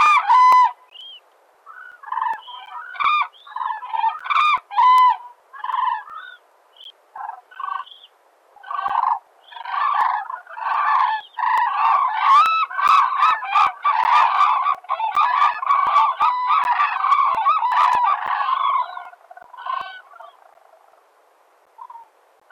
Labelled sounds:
Black-necked Crane (Grus nigricollis)
- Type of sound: call